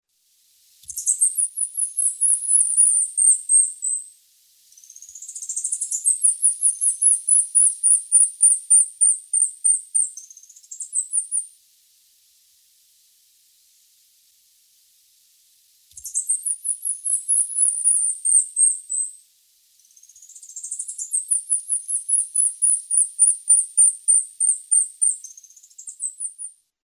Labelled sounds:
Speckled Hummingbird (Adelomyia melanogenys)
- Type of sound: call, excited calls
- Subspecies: melanogenys
- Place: Napo: 'Cabañas San Isidro', 1-2 km SW Cosanga, Ecuador
- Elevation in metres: 2100
- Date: 1995-04-29